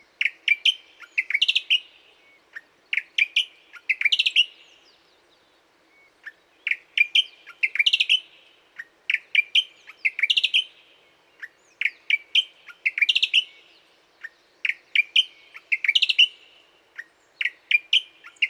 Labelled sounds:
Gray's Grasshopper Warbler (Helopsaltes fasciolatus)
- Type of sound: song